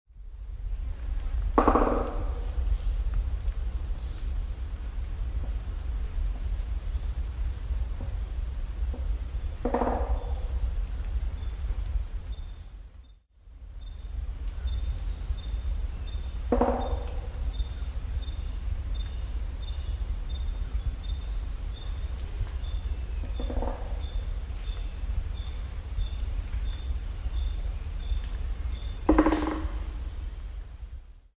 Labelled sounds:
Guayaquil Woodpecker (Campephilus gayaquilensis)
- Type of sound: drums
- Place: Esmeraldas: Colón, Río Ónzole, Ecuador
- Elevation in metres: 60
- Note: Moore et al. 2013: Bird Sounds of Ecuador DVD 2 birds. Interval shortened